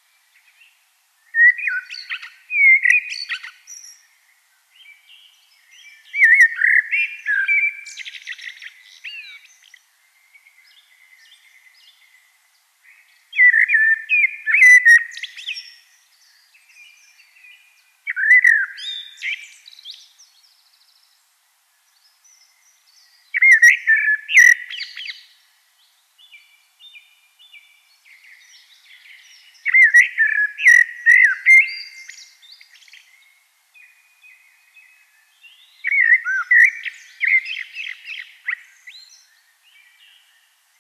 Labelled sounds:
Common Blackbird (Turdus merula)
- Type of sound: song